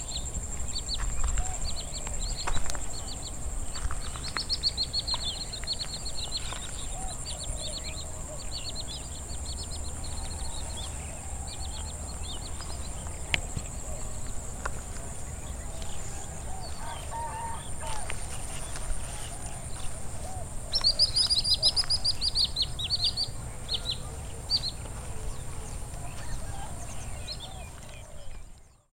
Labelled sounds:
Wood Sandpiper (Tringa glareola)
- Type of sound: flight call